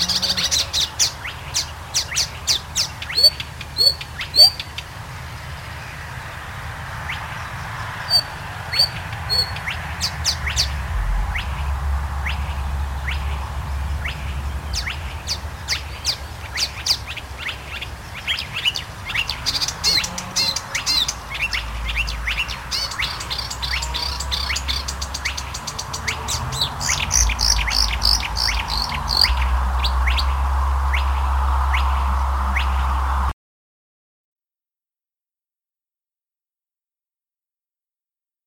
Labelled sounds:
Marsh Warbler (Acrocephalus palustris)
- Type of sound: song